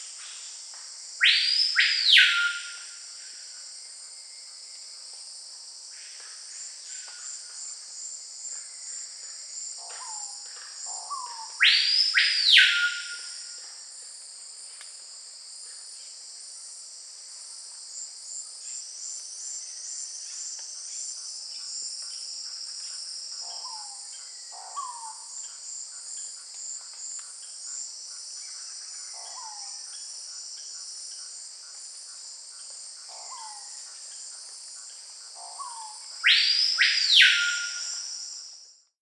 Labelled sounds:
Screaming Piha (Lipaugus vociferans)
- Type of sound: song
- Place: Sani Lodge, Sucumbíos, Ecuador
- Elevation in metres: 240
- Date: 2019-05-12 09:30